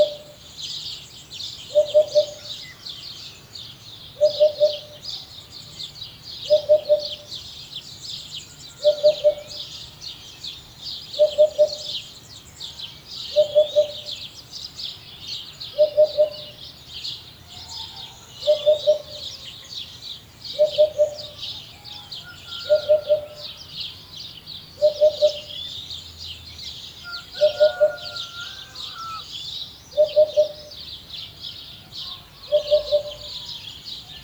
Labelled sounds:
Eurasian Hoopoe (Upupa epops)